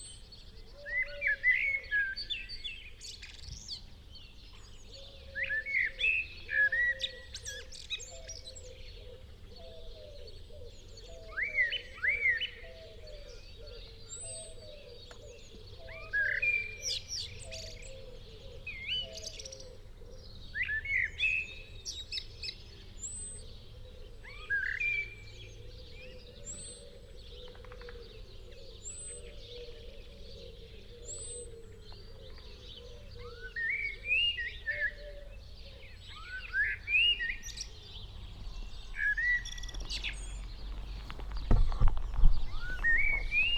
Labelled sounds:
Common Blackbird (Turdus merula)
- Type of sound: song